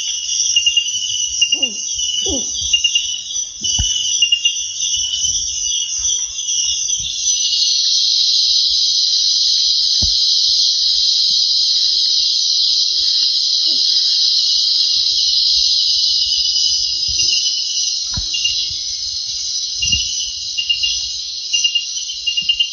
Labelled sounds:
Rufous Fishing Owl (Scotopelia ussheri)
- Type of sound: call